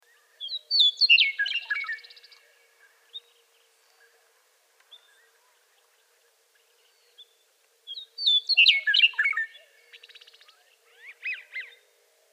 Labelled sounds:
Western Meadowlark (Sturnella neglecta)
- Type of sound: call, song
- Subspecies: neglecta
- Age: adult
- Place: San Simon Cienega, Cochise County, Arizona, United States
- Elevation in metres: 1100
- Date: 2020-03-17 07:21
- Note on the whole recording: wintering bird giving songs, calls, and rattles; different from recorded earlier; part of a dispersed flock